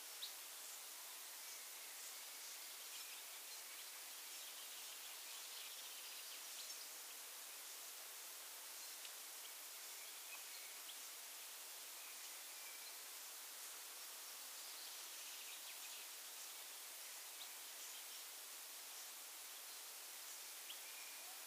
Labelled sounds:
European Goldfinch (Carduelis carduelis)